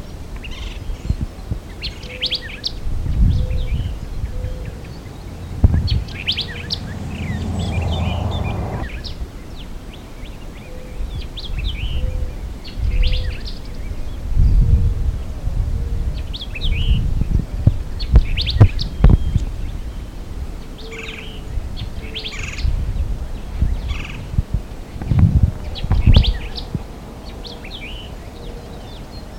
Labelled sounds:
White-eyed Vireo (Vireo griseus)
- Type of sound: song